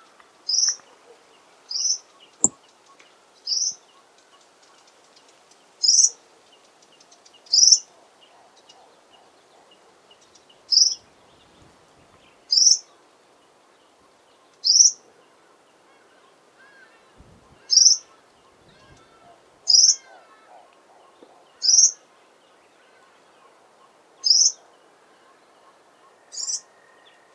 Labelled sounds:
Collared Sunbird (Hedydipna collaris)
- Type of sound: call